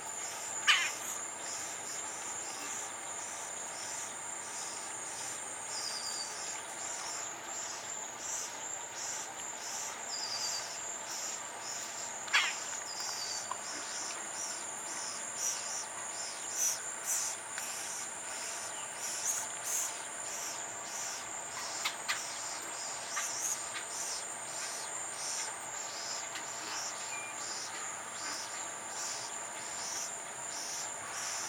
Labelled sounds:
Red-bellied Woodpecker (Melanerpes carolinus)